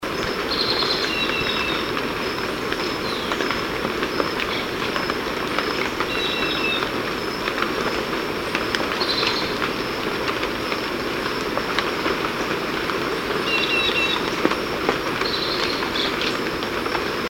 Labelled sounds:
Orange-bellied Euphonia (Euphonia xanthogaster)
- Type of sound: duet
- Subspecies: brevirostris
- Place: Sucumbíos: 17 km WSW Lumbaqui, Ecuador
- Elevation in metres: 1200
- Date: 1990-11-03